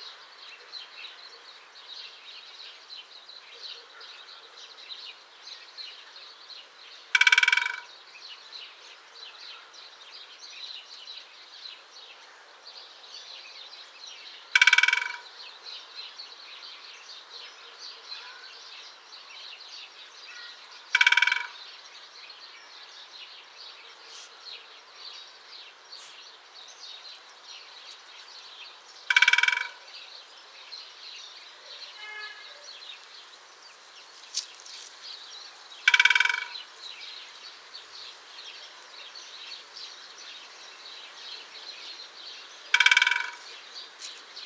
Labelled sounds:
Great Spotted Woodpecker (Dendrocopos major)
- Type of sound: drumming